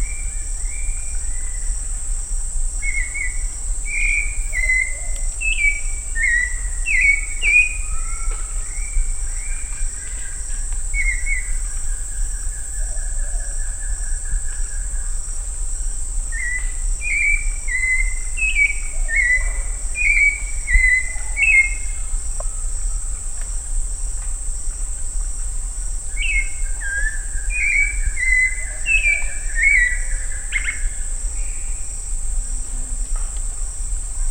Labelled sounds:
Hauxwell's Thrush (Turdus hauxwelli)
- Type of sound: song